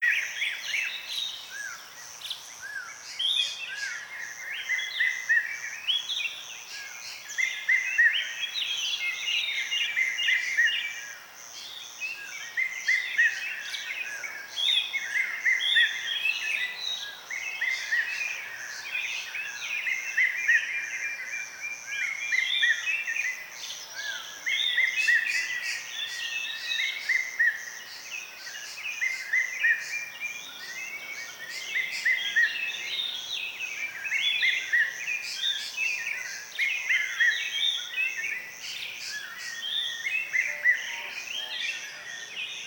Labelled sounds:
Rüppell's Robin-Chat (Cossypha semirufa)
- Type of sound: imitation, song
- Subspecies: intercedens
- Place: Near Kabete Springs, Lower Kabete, Nairobi County, Kenya
- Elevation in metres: 1800
- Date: 2022-01-23 18:57
- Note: Birds singing in wooded garden near remnant forest. The usual evening chorus involving several robin-chats. Recording amplified and high pass filter applied using Audacity